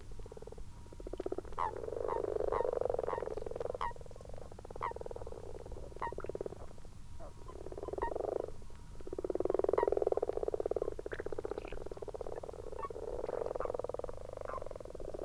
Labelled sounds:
Common Frog (Rana temporaria)
- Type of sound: advertisement call